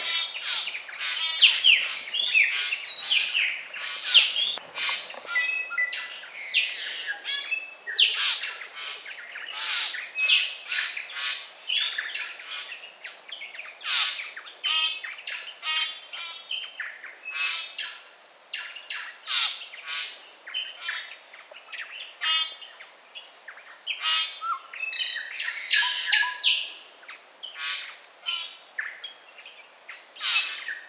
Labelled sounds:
Hair-crested Drongo (Dicrurus hottentottus)
- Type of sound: song